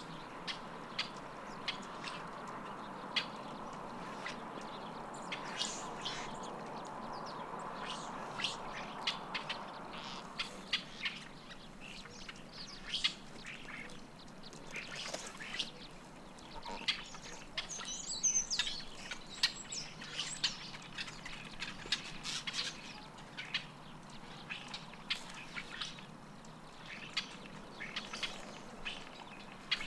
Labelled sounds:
Brewer's Blackbird (Euphagus cyanocephalus)